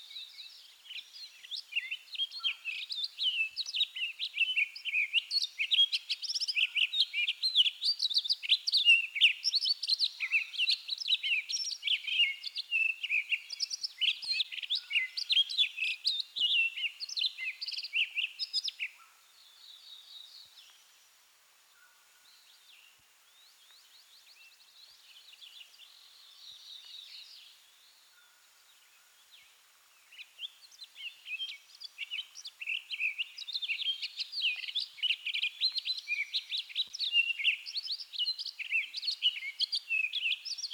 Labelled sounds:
Townsend's Solitaire (Myadestes townsendi)
- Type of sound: song